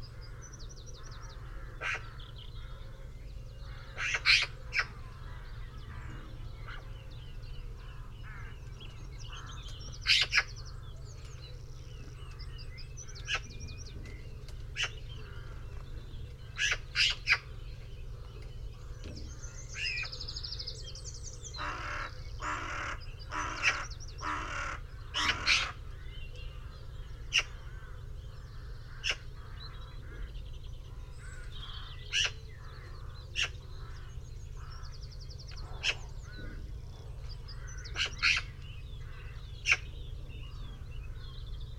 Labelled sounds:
Eurasian Magpie (Pica pica)
- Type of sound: call